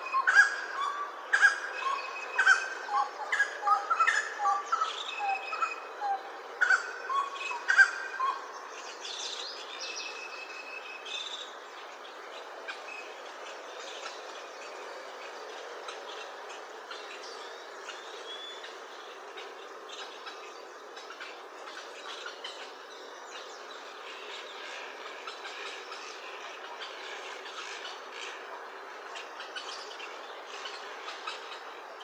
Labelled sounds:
Grey-cowled Wood Rail (Aramides cajaneus)
- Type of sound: song